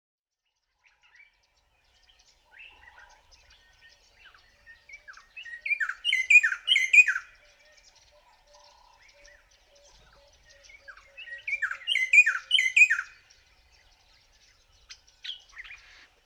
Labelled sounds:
White-browed Robin-Chat (Cossypha heuglini)
- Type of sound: song
- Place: Kafue National Park, Zambia
- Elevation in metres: 1100
- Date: 2023-08-22 07:00